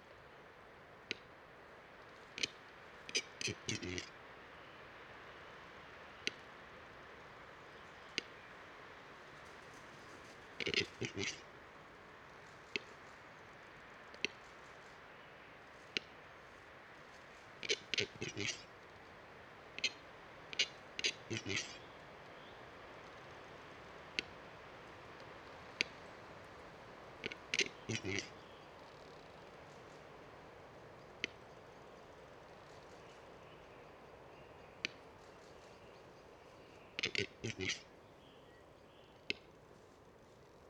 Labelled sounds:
Western Capercaillie (Tetrao urogallus)